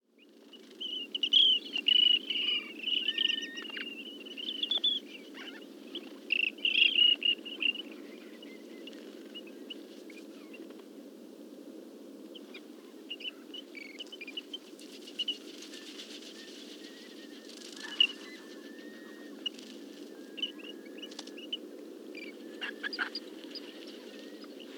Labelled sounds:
Greater Sand Plover (Charadrius leschenaultii)
- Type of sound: call
- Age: adult
- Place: Khara Beraja, Jamnagar, Gujarat, India
- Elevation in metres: 0
- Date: 2007-03-03 11:00